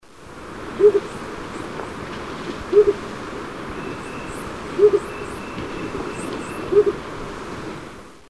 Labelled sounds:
Whooping Motmot (Momotus subrufescens)
- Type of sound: alarm call
- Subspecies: argenticinctus
- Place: Loja: Tambo Negro 10 km E Macará, Ecuador
- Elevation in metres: 650
- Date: 1991-03-08 6:15